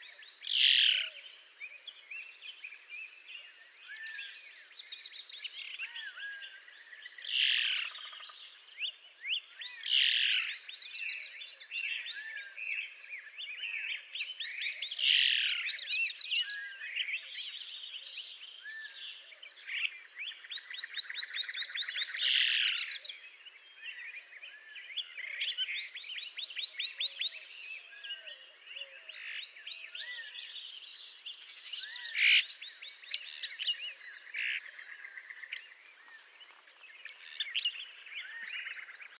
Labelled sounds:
Phainopepla (Phainopepla nitens)